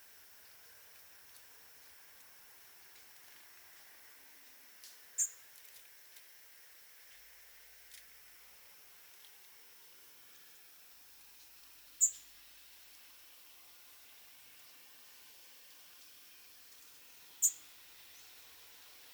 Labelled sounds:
Black-and-white Warbler (Mniotilta varia)
- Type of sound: call